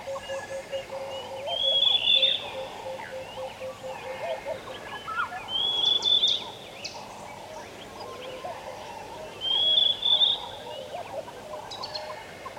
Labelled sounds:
Grey Tit-Flycatcher (Myioparus plumbeus)
- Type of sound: call